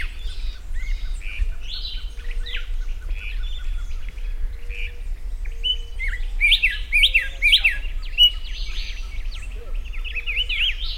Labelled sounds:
Black-striped Sparrow (Arremonops conirostris)
- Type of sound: song